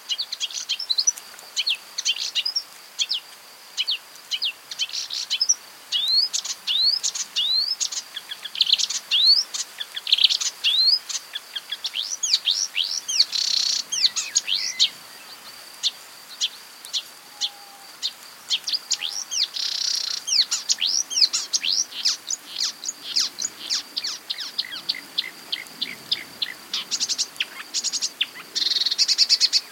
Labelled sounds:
Marsh Warbler (Acrocephalus palustris)
- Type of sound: song